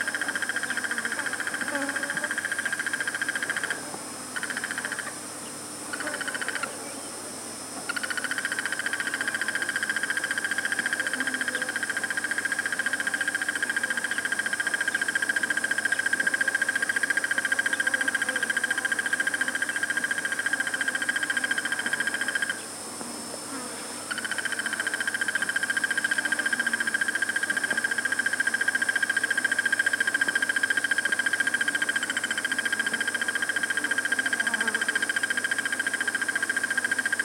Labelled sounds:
Crested Barbet (Trachyphonus vaillantii)
- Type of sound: song